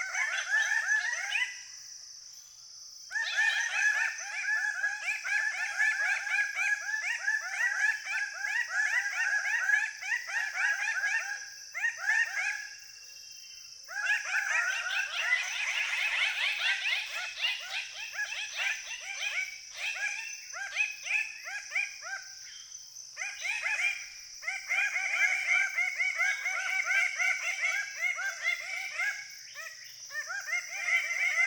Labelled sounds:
Red Bird-of-paradise (Paradisaea rubra)
- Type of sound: song